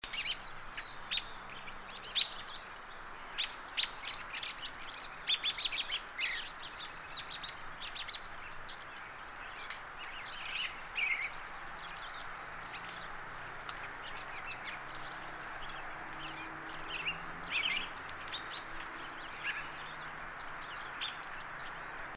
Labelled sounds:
American Robin (Turdus migratorius)
- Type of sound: call
- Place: Swan Lake, Victoria, Vancouver Island, BC, Canada
- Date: 2012-09-23 08:00